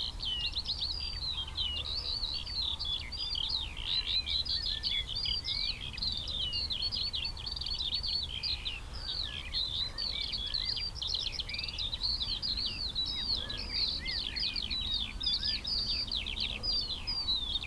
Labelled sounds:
Eurasian Skylark (Alauda arvensis)
- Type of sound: song